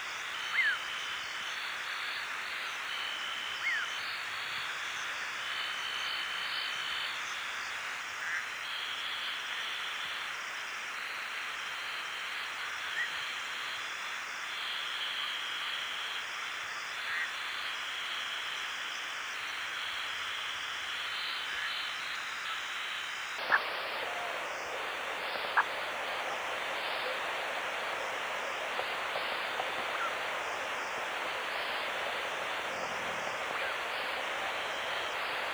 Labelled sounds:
Pygmy Nightjar (Nyctipolus hirundinaceus)